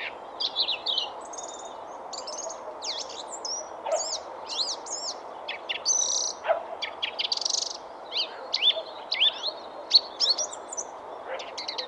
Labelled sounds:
Song Thrush (Turdus philomelos)